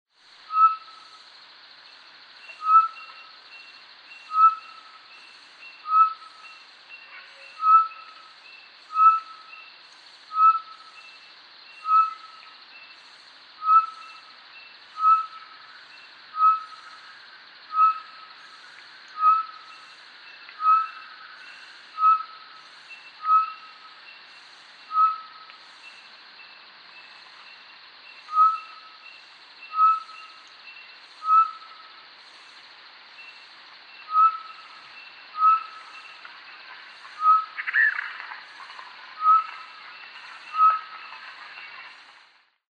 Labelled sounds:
Forest Batis (Batis mixta)
- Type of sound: song
- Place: Amani nature reserve, Tanga, Tanzania
- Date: 2019-11-04 16:00